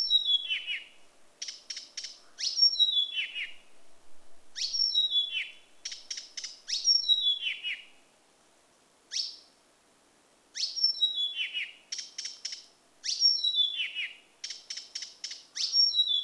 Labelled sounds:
Blyth's Reed Warbler (Acrocephalus dumetorum)